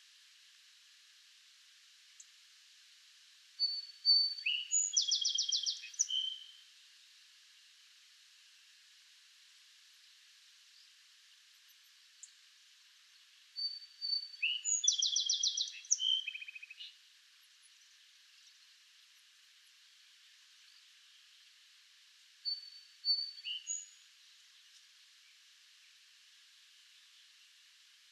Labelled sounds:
Song Sparrow (Melospiza melodia)
- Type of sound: song